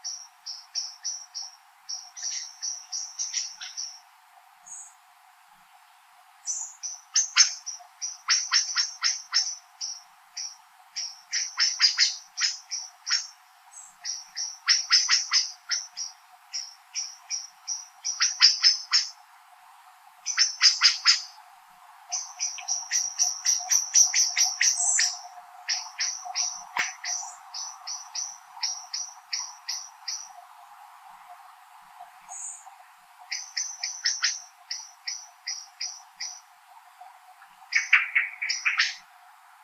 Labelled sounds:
Common Blackbird (Turdus merula)
- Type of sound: call